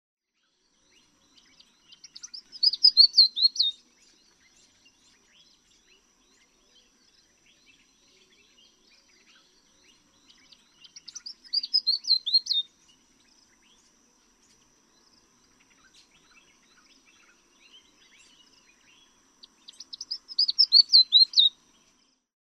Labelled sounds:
Green Crombec (Sylvietta virens)
- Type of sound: song
- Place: Atewa Farmbush, Sagyimase, Ghana
- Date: 2022-03-12 06:30